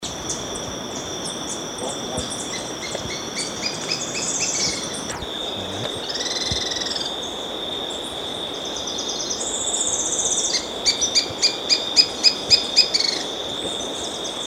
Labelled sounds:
Plumbeous-crowned Tyrannulet (Phyllomyias plumbeiceps)
- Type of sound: call, song
- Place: Zamora-Chinchipe: Río San Luis, Ecuador
- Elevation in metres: 1450
- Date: 2005-02-27 14:30